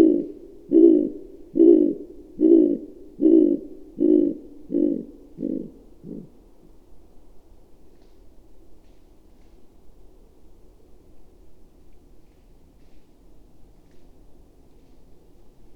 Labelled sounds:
Great Grey Owl (Strix nebulosa)
- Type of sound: song